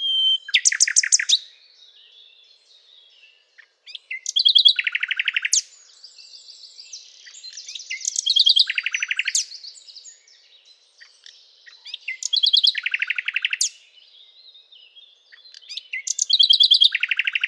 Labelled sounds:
Common Nightingale (Luscinia megarhynchos)
- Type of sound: song